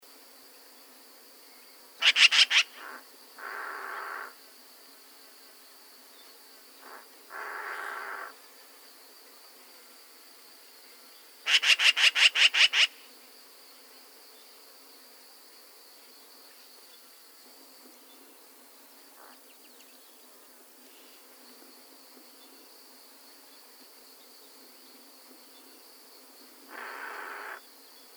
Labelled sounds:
Yellow-billed Magpie (Pica nuttalli)
- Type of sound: call
- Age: adult
- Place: Peachtree Rd, Monterey County, California, United States
- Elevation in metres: 440
- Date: 2022-04-06 09:17
- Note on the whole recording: a Yellow-billed Magpie harassing a Red-tailed Hawk on top of a tree